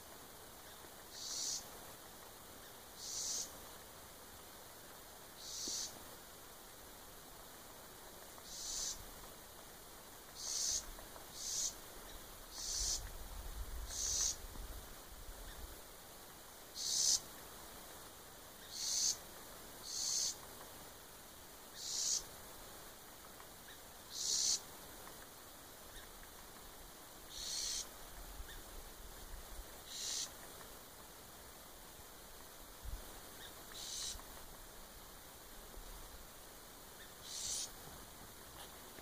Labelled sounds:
Bewick's Wren (Thryomanes bewickii)
- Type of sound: call